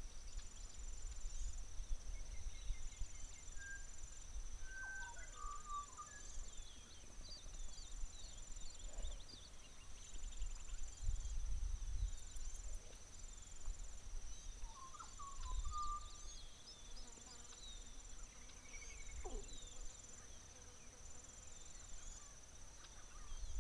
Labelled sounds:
Pied Butcherbird (Cracticus nigrogularis)
- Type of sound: song